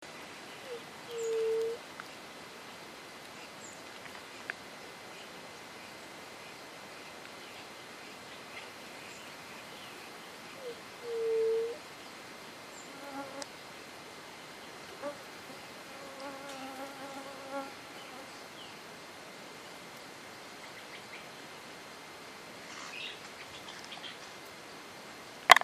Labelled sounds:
White-tipped Dove (Leptotila verreauxi)
- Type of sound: song
- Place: Porto Estrela, Mato Grosso, Brazil
- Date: 2017-09-08 08:00